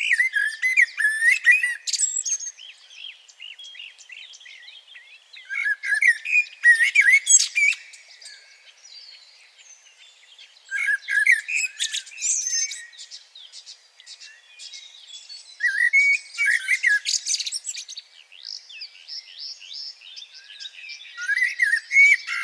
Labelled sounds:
Common Blackbird (Turdus merula)
- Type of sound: song